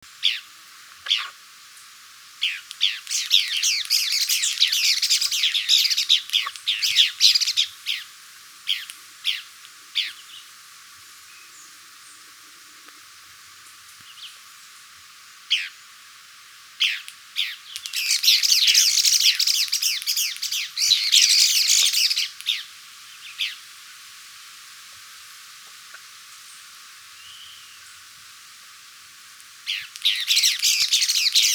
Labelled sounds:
Three-striped Flycatcher (Conopias trivirgatus)
- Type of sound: song
- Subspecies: trivirgatus
- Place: Sucupira - Santa Cruz Cabrália, Bahia, Brazil
- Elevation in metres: 80
- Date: 2020-09-26 06:30